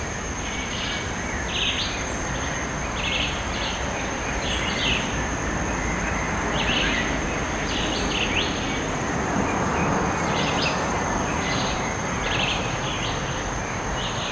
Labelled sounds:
Chivi Vireo (Vireo chivi)
- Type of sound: song